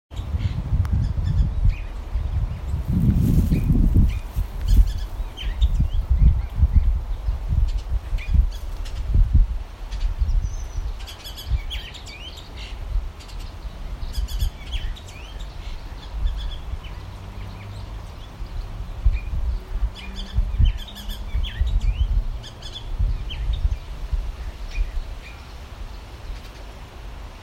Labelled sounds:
Bullock's Oriole (Icterus bullockii)
- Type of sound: call, song
- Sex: male
- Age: adult
- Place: Wenatchee, Chelan County, Washington, United States
- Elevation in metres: 190
- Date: 2021-05-15 18:56
- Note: Recorded with Voice Record Pro on iPhone7, normalized to -3dB and converted to mp3. Beginning and end trimmed to remove noises by the recordist but otherwise no modifications. Two males (bright yellow-orange with black throat and eyeline) engaging with each other in low branches of cottonwood about 10 feet off the ground